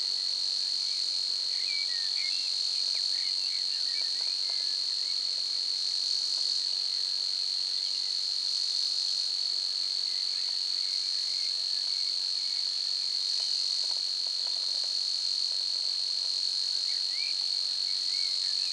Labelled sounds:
Savi's Warbler (Locustella luscinioides)